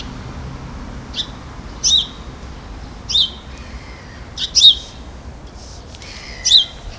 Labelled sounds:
House Sparrow (Passer domesticus)
- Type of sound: song
- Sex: male
- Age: adult
- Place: Poznań, Poznań, Wielkopolskie, Poland
- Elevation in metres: 80
- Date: 2022-03-21 07:30